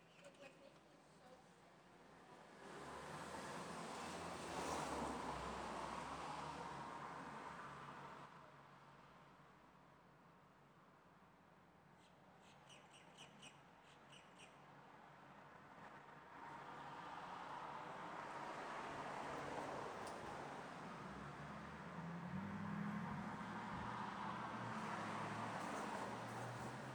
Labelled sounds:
Common Myna (Acridotheres tristis)
- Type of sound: song